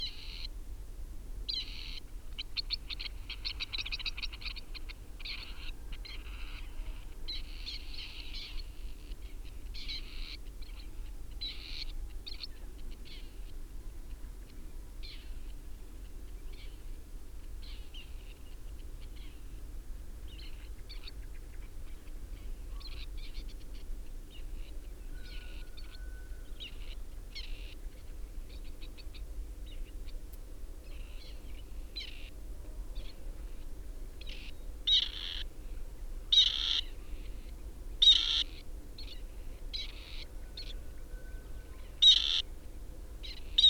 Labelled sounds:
Grey Partridge (Perdix perdix)
- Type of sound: call, flight call
- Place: Ryedale District (near Helperthorpe), North Yorkshire, England, United Kingdom
- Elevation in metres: 80
- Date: 2012-01-15 07:19
- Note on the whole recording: Grey partridge call ... not filtered ... parabolic ... background noise